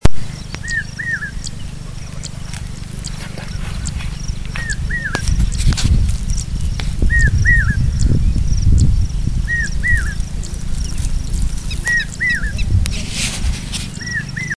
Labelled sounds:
Common Hawk-Cuckoo (Hierococcyx varius)
- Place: BELGAUM KARNATAKA INDIA KHANAPUR AREA, India
- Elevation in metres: 780
- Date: 2012-07-10